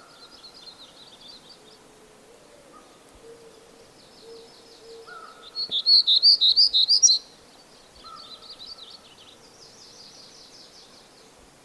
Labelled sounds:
Black-throated Grey Warbler (Setophaga nigrescens)
- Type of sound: song